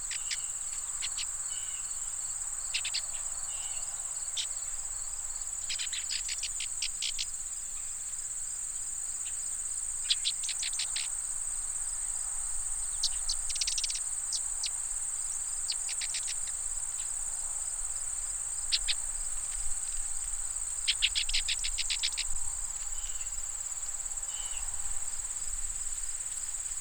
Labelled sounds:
Sedge Wren (Cistothorus stellaris)
- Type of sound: subsong